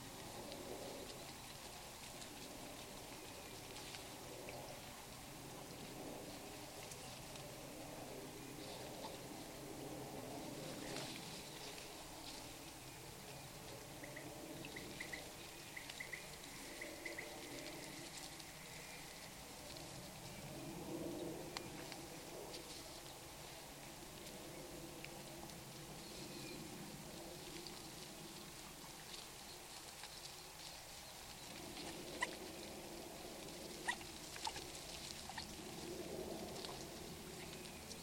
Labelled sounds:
Common Moorhen (Gallinula chloropus)